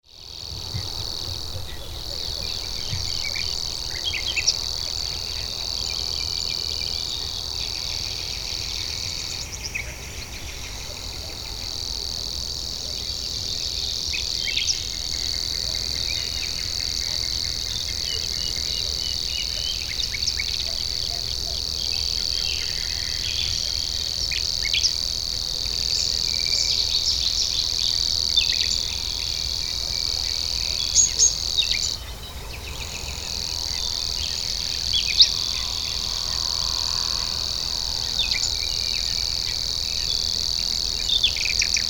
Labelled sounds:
Savi's Warbler (Locustella luscinioides)
- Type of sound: song
- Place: El Rocio, Huelva, Andalusia, Spain
- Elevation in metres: 10
- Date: 2006-04-21 09:30
- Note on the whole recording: Many species were singing that day. Common nightingales dominate the background